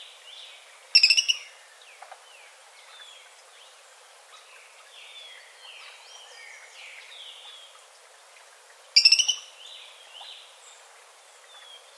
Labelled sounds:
Drab-breasted Bamboo Tyrant (Hemitriccus diops)
- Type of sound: call
- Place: Caraca Monastery, Minas Gerais, Brazil
- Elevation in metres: 1300
- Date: 2016-09-22 09:30